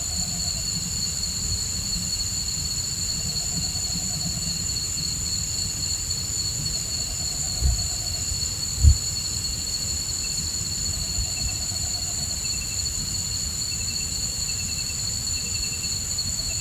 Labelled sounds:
Tropical Screech Owl (Megascops choliba)
- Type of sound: song